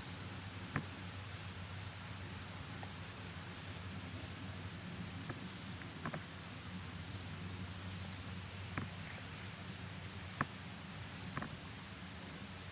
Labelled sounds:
American Woodcock (Scolopax minor)